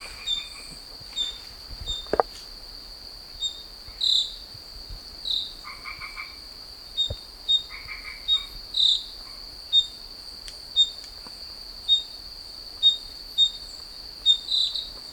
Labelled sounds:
Little Pied Flycatcher (Ficedula westermanni)
- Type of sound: song
- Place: North Taliabu, Kepulauan Sula, North Maluku, Indonesia
- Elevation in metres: 1100
- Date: 2013-12-09 10:00